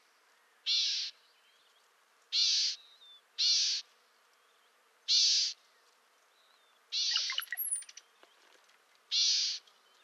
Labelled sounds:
Brown-headed Cowbird (Molothrus ater)